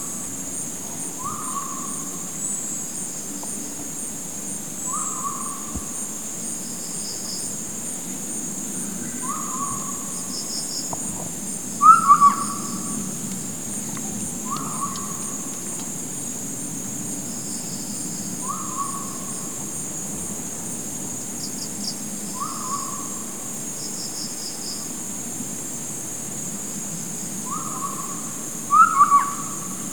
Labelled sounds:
Sunda Scimitar Babbler (Pomatorhinus bornensis)
- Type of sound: song